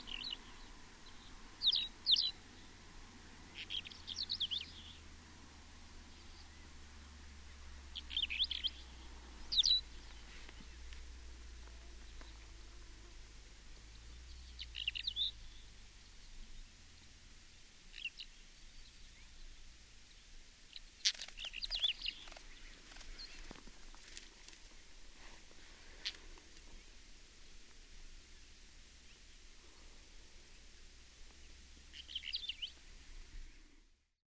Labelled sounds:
Pied Wheatear (Oenanthe pleschanka)
- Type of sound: song